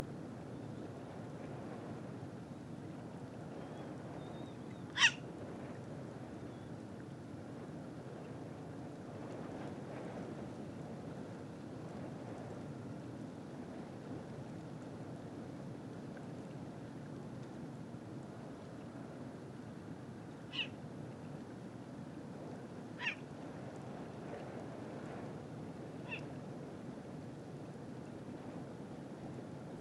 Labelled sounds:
Short-eared Owl (Asio flammeus)
- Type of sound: nocturnal flight call
- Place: Tacumshane, Wexford, County Wexford, Ireland
- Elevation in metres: 0
- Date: 2022-02-02 06:51